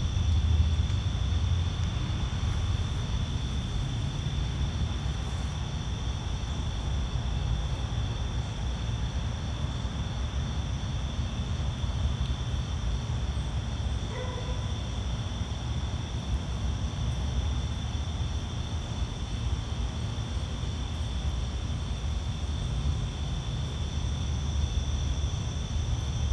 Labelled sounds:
Pine Tree Cricket (Oecanthus pini)
- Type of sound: calling song